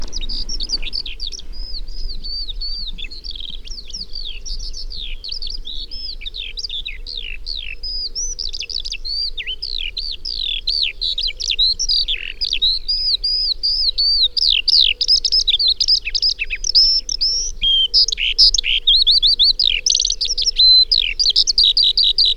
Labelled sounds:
Eurasian Skylark (Alauda arvensis)
- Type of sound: song
- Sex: male
- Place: Ryedale District (near Helperthorpe), North Yorkshire, England, United Kingdom
- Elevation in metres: 80
- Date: 2008-07-12 05:36